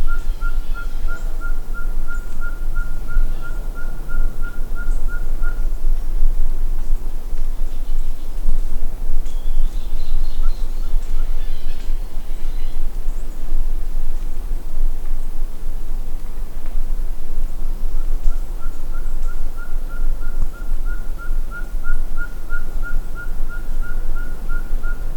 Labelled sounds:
Andean Pygmy Owl (Glaucidium jardinii)
- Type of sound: song